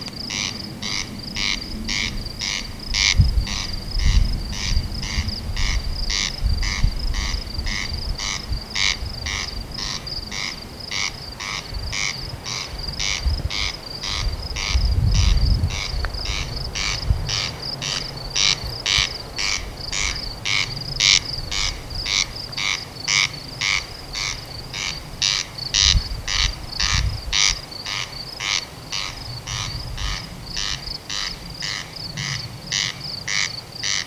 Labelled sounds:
Corn Crake (Crex crex)
- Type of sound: song